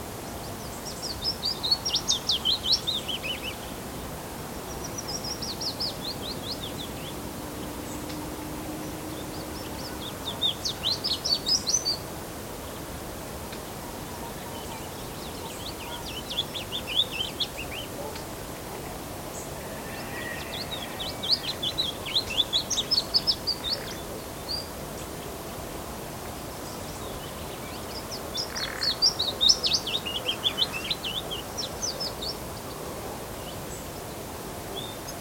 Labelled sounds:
Willow Warbler (Phylloscopus trochilus)
- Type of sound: song
- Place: Paul do Boquilobo, Golegã, Santarém District, Portugal
- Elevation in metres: 20
- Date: 2015-08-20 07:30